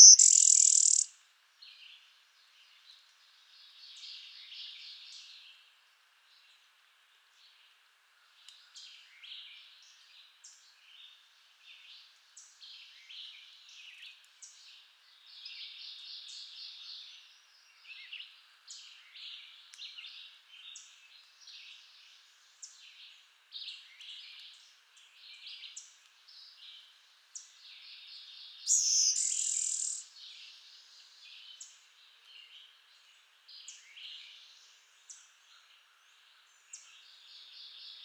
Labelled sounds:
Blue-winged Warbler (Vermivora cyanoptera)
- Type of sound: song